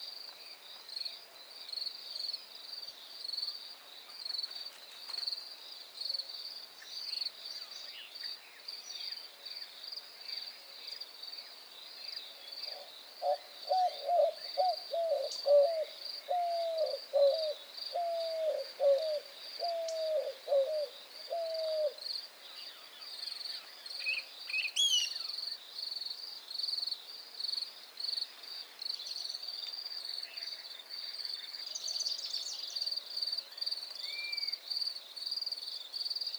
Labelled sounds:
Dusky-capped Flycatcher (Myiarchus tuberculifer)
- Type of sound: call